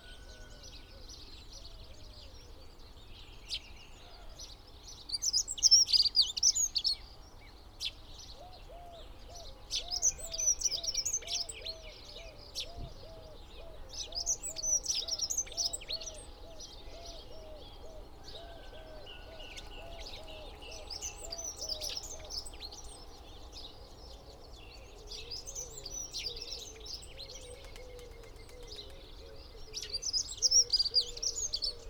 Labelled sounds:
Dunnock (Prunella modularis)
- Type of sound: song